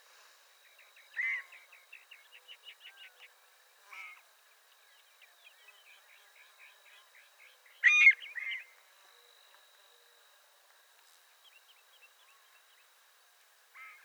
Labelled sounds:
Scaled Quail (Callipepla squamata)